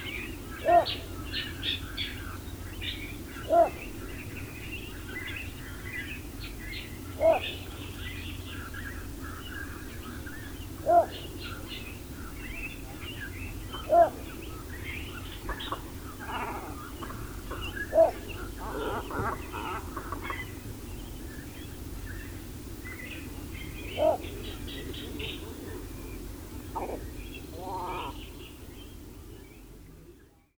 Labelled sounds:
Little Bittern (Ixobrychus minutus)
- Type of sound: song